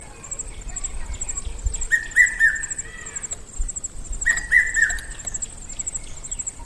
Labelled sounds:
Red-chested Cuckoo (Cuculus solitarius)
- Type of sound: call
- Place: Robert's Camp, Lake Baringo, Kenya
- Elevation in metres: 970
- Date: 2010-09-09 10:30